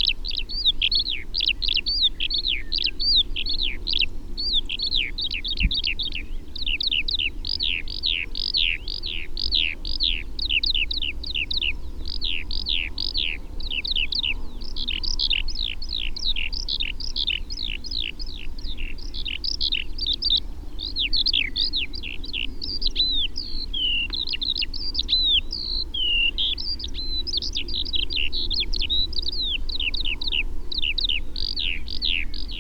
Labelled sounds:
Eurasian Skylark (Alauda arvensis)
- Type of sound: song